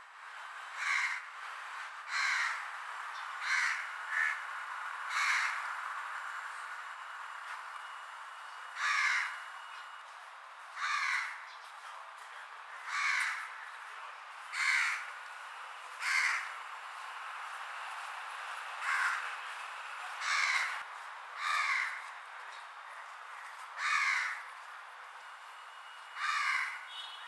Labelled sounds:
House Crow (Corvus splendens)
- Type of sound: call